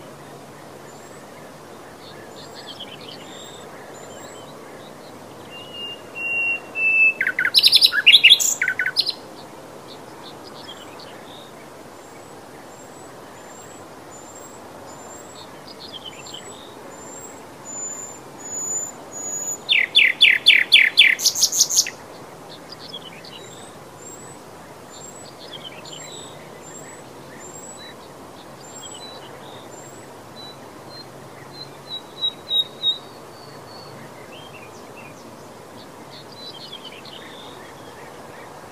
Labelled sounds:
Common Nightingale (Luscinia megarhynchos)
- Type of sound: song